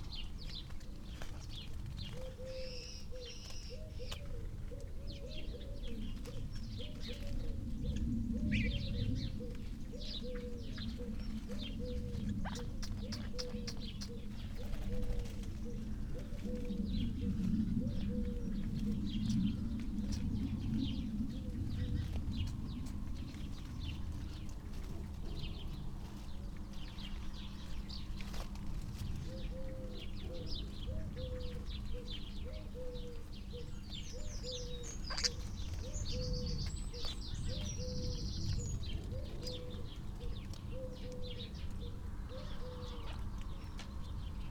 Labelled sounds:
Common Starling (Sturnus vulgaris)